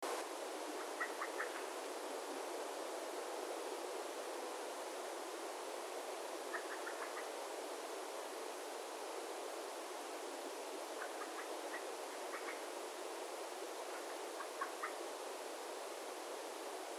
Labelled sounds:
Fieldfare (Turdus pilaris)
- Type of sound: call
- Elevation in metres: 500
- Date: 2016-10-29 16:00